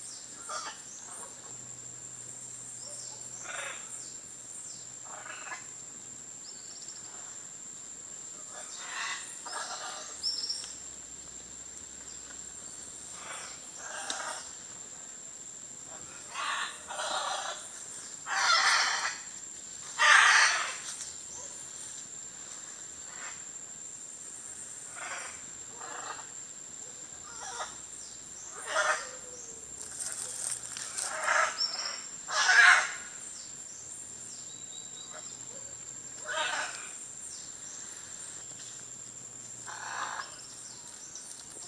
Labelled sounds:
Scarlet Macaw (Ara macao)
- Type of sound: call